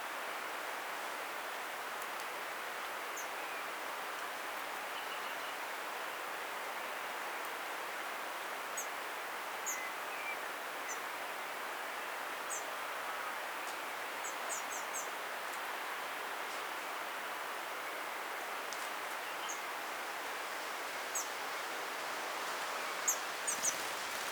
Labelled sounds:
Common Chaffinch (Fringilla coelebs)
- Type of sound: call